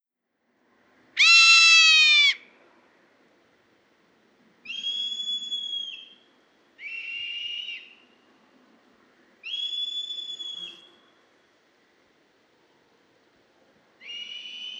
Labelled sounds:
Rough-legged Buzzard (Buteo lagopus)
- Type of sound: alarm call
- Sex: female
- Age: adult, juvenile
- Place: Umeå stad, Västerbottens län, Sweden
- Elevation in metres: 10
- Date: 2021-08-01 15:00
- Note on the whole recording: Short visit at breeding site. Undisclosed locality